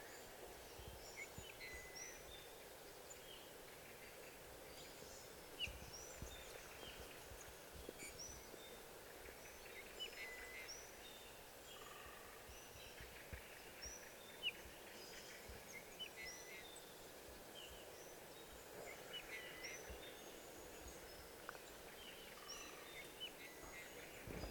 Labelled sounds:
Eurasian Bullfinch (Pyrrhula pyrrhula)